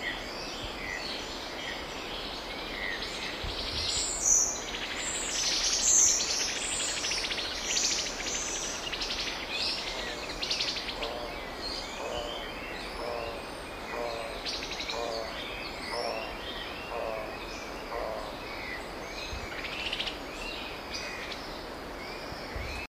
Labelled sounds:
Olive-green Tanager (Orthogonys chloricterus)
- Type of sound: call